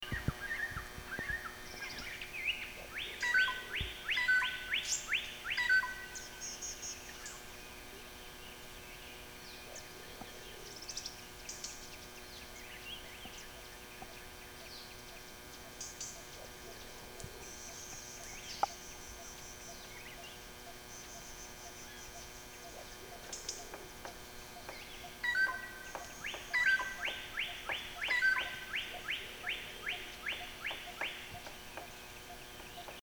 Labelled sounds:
Greater Racket-tailed Drongo (Dicrurus paradiseus)
- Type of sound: song
- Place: Prey Srorng Community Forest, Oddar Meanchey Province, Cambodia
- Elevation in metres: 60
- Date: 2010-11-19 06:45